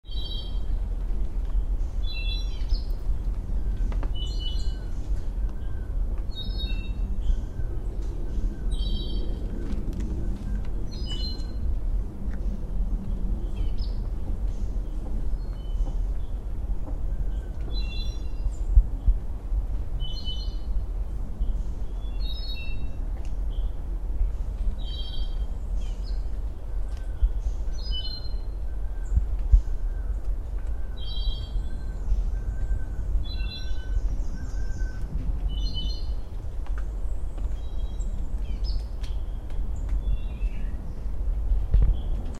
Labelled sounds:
Andean Solitaire (Myadestes ralloides)
- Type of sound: song
- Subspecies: plumbeiceps
- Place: Mindo, Pichincha, Ecuador
- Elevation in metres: 1500
- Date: 2006-09-23 11:00